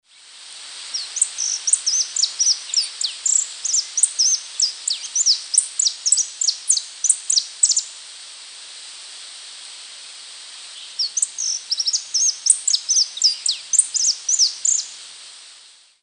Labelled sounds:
Saffron Finch (Sicalis flaveola)
- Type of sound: song
- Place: Paraje Ecilda Paulier, San Jose, Uruguay
- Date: 2004-01-20